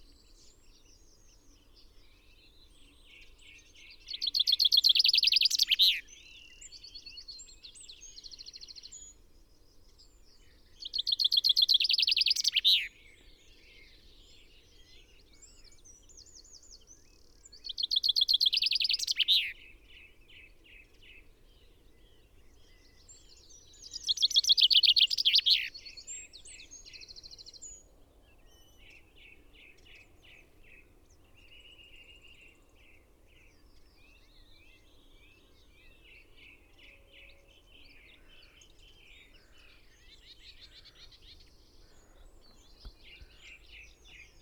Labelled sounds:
Common Chaffinch (Fringilla coelebs)
- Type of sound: song